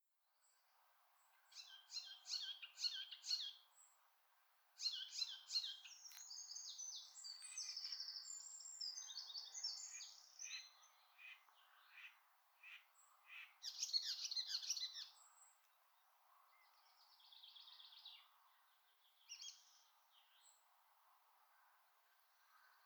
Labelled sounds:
Icterine Warbler (Hippolais icterina)
- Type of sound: song
- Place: Sint-Michielsgestel, Sint-Michielsgestel, Noord-Brabant, Netherlands
- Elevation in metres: 10
- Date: 2021-07-18 06:50